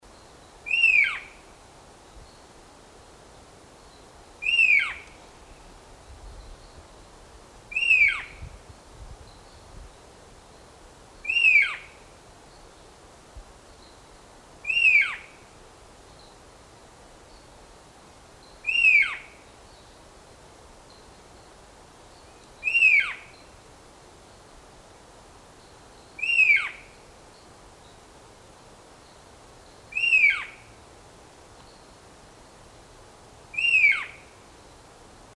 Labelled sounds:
Ocellated Tapaculo (Acropternis orthonyx)
- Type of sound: Call
- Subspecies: orthonyx
- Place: Finca La Carbonera (canon del rio Toche), Tolima, Colombia
- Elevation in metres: 2800
- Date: 1998-06-10 06:48